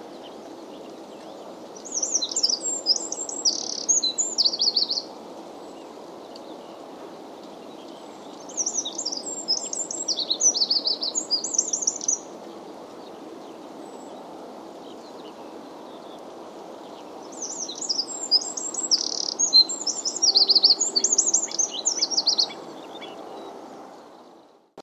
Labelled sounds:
Eurasian Wren (Troglodytes troglodytes)
- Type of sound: song